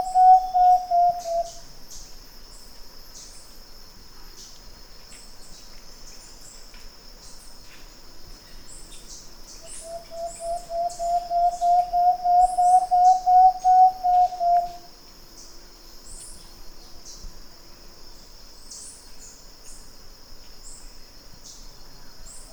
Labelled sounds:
Plain-backed Antpitta (Grallaria haplonota)
- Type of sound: song